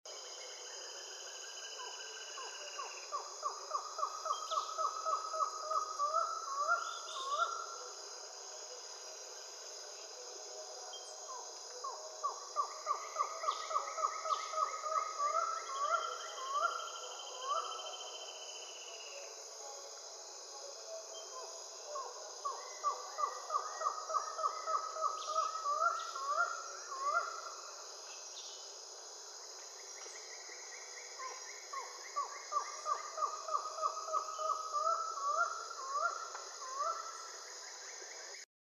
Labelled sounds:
Slaty-backed Forest Falcon (Micrastur mirandollei)
- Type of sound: song
- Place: Saül - village, French Guiana
- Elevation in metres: 200
- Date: 2011-07-22 06:20